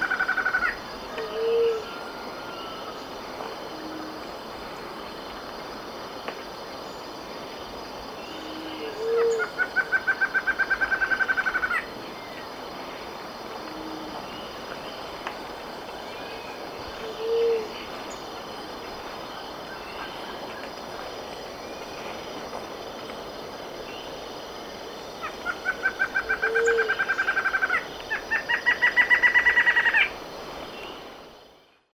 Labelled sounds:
Lined Antshrike (Thamnophilus tenuepunctatus)
- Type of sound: duet